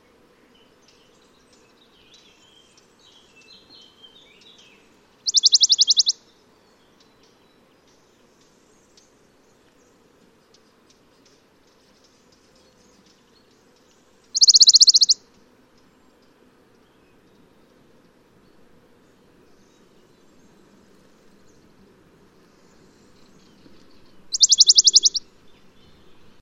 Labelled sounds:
Western Bonelli's Warbler (Phylloscopus bonelli)
- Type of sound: song